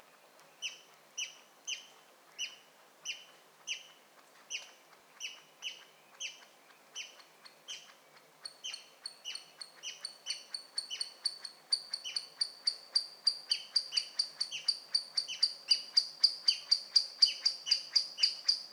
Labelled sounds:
Plain-winged Woodcreeper (Dendrocincla turdina)
- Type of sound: song
- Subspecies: turdina
- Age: adult
- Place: Mata de Dr. Mauro, Brazil
- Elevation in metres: 950
- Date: 2023-09-22 12:21